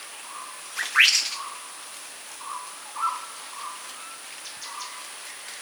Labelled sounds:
Coral-billed Scimitar Babbler (Pomatorhinus ferruginosus)
- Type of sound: call
- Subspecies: albogularis
- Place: Tambon Khlong Nam Lai, Amphoe Khlong Lan, Chang Wat Kamphaeng Phet, Thailand
- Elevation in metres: 1250
- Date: 2014-03-06 16:00
- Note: Two birds hiding in bamboo, along bank of road, 2 km below Chong Yen summit at 1250m